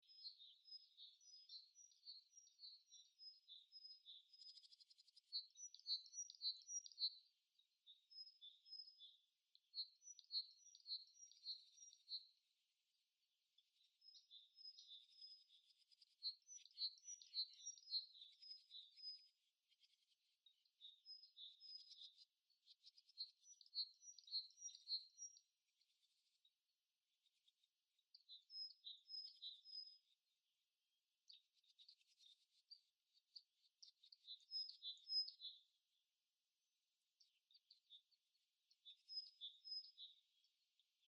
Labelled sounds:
Forest Wagtail (Dendronanthus indicus)
- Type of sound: song
- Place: Shanghai, Shanghai Shi, Haiwan Forest Park, China
- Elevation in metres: 0
- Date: 2019-05-12 10:00